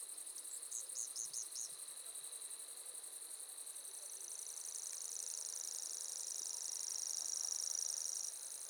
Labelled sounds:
Common Grasshopper Warbler (Locustella naevia)
- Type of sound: "pik" call, call, song, staccato countersong
- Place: Forêt Domaniale de Rambouillet (near Gambaiseuil), Yvelines, Île-de-France, France
- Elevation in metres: 170
- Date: 2020-06-26 21:30